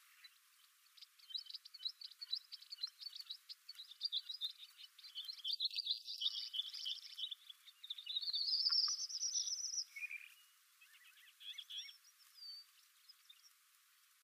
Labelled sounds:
Calandra Lark (Melanocorypha calandra)
- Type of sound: song